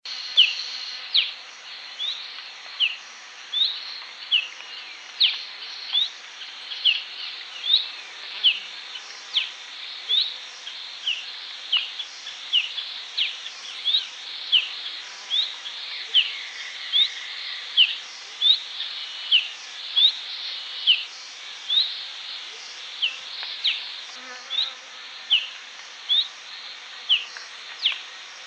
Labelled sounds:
Red-capped Cardinal (Paroaria gularis)
- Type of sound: dawn song
- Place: Igarapé Chandless-chá, Parque Estadual Chandless, Manuel Urbano, Acre, Brazil
- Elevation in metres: 220
- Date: 2008-02-22 5:30
- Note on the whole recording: DCB 607-6